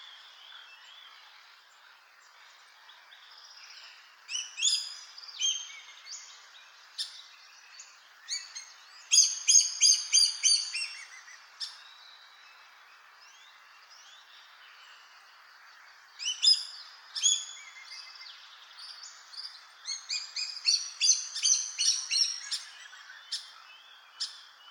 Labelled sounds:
Common Black Hawk (Buteogallus anthracinus)
- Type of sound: song